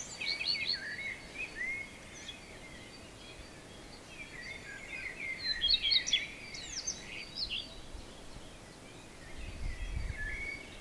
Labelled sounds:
Common Redstart (Phoenicurus phoenicurus)
- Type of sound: song